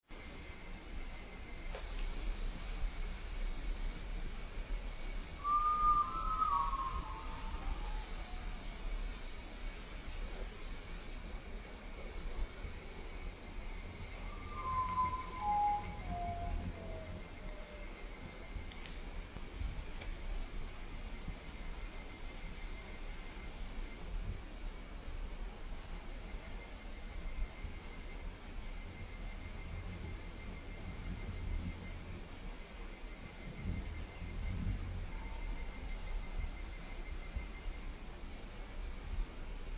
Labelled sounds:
Common Potoo (Nyctibius griseus)
- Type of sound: call, song
- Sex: female, male
- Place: Reserva Esmeralda, Guaraní, Misiónes, Argentina
- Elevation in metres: 400
- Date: 2004-11-25 20:00
- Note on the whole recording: Songs or calls of 2-3 perched birds of unknown sex. Almost full moon, without clouds. The buzzing sounds were produced by moths attracted by our lights